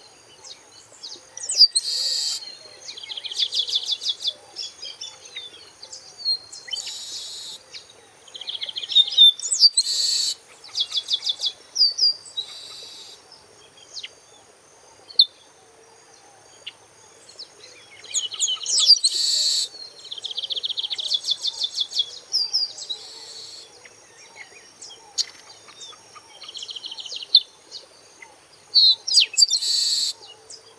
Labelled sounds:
Chestnut-capped Blackbird (Chrysomus ruficapillus)